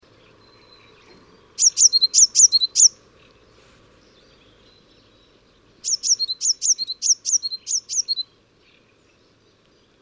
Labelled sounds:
Great Tit (Parus major)
- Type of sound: drumming, song
- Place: Embassament d'Utxesa-Secà, Segrià, Catalunya, Spain
- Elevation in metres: 150
- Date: 2021-04-02 17:00